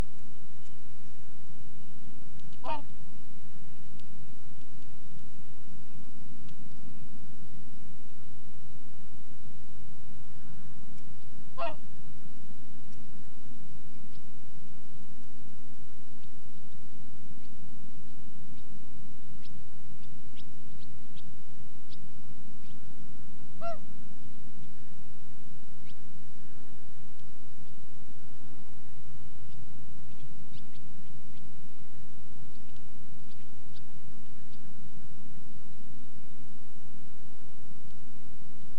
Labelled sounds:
Whooper Swan (Cygnus cygnus)
- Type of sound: flight call
- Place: Carne, Wexford, County Wexford, Ireland
- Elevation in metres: 0
- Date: 2022-09-10 07:30